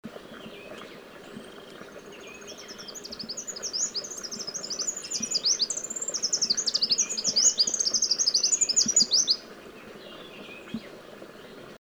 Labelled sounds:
Spectacled Whitestart (Myioborus melanocephalus)
- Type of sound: song
- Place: Cueva Blanca, PN Yanachaga-Chemillen, Pasco, Peru
- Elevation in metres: 1600
- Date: 2010-08-17 9:52